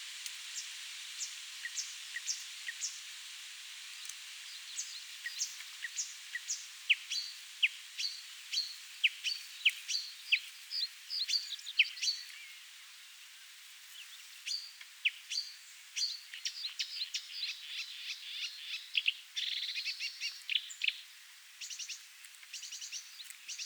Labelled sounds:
Marsh Warbler (Acrocephalus palustris)
- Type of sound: song